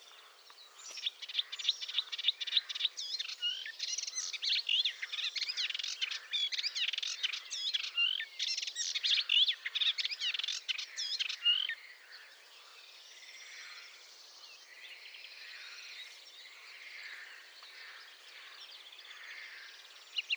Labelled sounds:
Melodious Warbler (Hippolais polyglotta)
- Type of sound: song
- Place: Arrondissement de Prades (near Arboussols), Pyrénées-Orientales, Occitanie, Marcevol, France
- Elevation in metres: 600
- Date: 2022-05-13 09:01